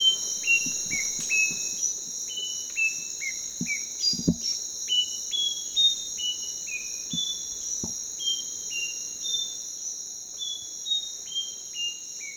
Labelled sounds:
Northern Nightingale-Wren (Microcerculus philomela)
- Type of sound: song
- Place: Eligio Panti National Park, Cayo, Belize
- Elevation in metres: 280
- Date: 2016-04-12 17:38
- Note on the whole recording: File not edited in any way. Equipment: Telinga parabola, Sennheiser MK62 microphone, Zoom H6 recorder. It was approaching sunset in the Sub-montane/Montane Broadleaf Forest and the individual was in thick understory within 2 meters of the forest floor. It was not possible to see it. This was in Eligio Panti National Park. The next morning, several pair of this species were heard in the same area. I was able to video an individual singing the next morning. At one point I was able to record one individual singing for more than 5 1/2 minutes without stopping